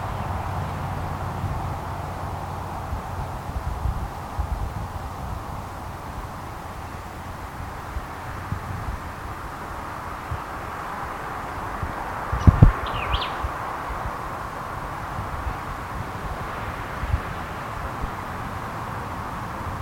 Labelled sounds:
White-eyed Vireo (Vireo griseus)
- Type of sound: song